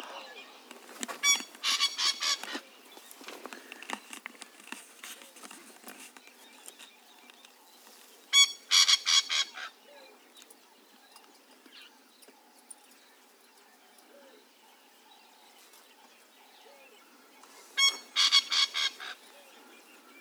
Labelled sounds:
Coqui Francolin (Campocolinus coqui)
- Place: Kwa Kuchinia, Babati Rural, Manyara Region, Tanzania
- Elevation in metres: 1100
- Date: 2023-04-25 08:30